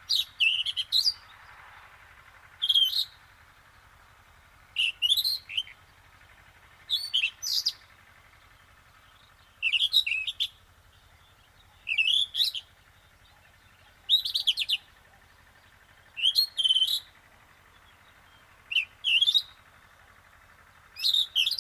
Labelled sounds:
Rufous-tailed Scrub Robin (Cercotrichas galactotes)